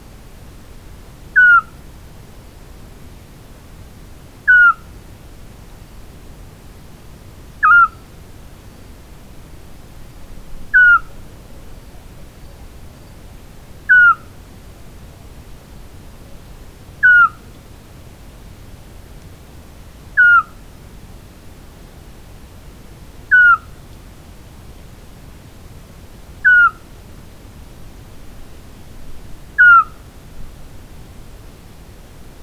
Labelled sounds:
Eurasian Scops Owl (Otus scops)
- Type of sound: song